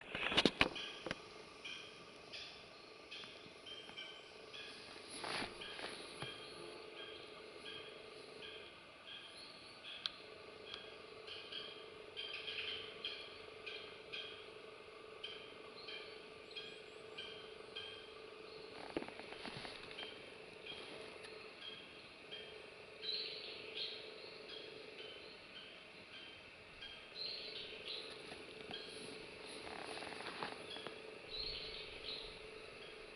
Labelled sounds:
White-backed Woodpecker (Dendrocopos leucotos)
- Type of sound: alarm call
- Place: Wajima, Ishikawa, Japan
- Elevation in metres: 80
- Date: 2018-05-25 13:20